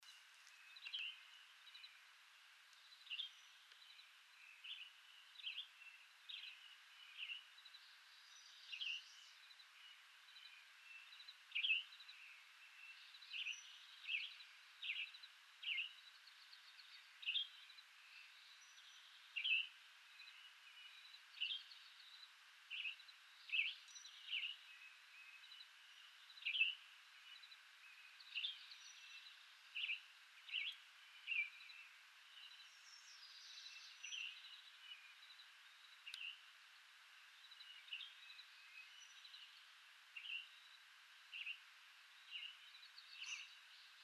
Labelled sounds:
Western Tanager (Piranga ludoviciana)
- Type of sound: song, dawn calling/song
- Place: Kingston Canyon, Toiyabe Range, Nevada, United States
- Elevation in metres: 2100
- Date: 2018-06-07 04:42